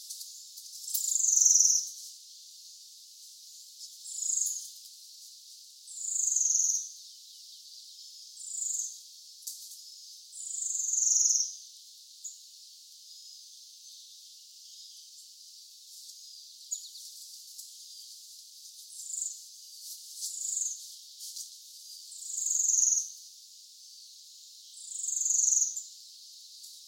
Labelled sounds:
Nuthatch Vanga (Hypositta corallirostris)
- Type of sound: song
- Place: Mantadia trail, Mantadia NP, Toamasina Prov., Madagascar
- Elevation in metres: 950
- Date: 2017-11-05 09:30